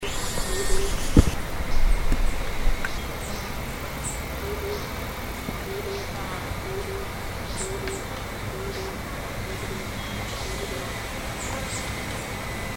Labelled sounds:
Gilded Barbet (Capito auratus)
- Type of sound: song
- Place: Santa maria_Boyaca, Colombia
- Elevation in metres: 1100
- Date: 2011-03-01 08:00